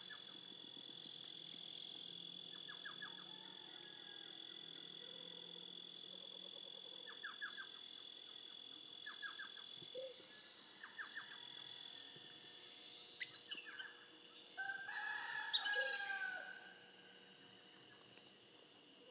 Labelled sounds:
Thick-billed Kingbird (Tyrannus crassirostris)
- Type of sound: dawn song